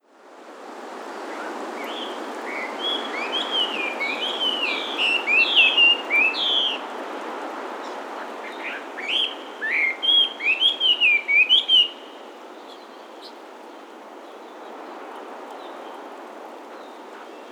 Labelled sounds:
Apapane (Himatione sanguinea)
- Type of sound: song
- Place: Hosmer Grove, Haleakala N. P., Maui, Hawaiian Is., USA, United States
- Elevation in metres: 2000
- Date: 2016-06-16 06:21
- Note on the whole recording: Same individual as the one as XC327363